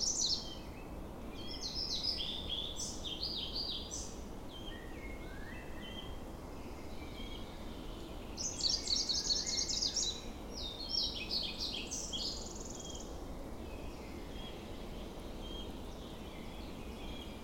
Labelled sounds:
Greenish Warbler (Phylloscopus trochiloides)
- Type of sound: song